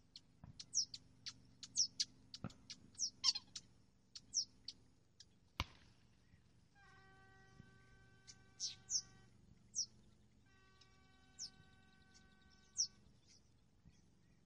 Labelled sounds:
Black-headed Weaver (Ploceus melanocephalus)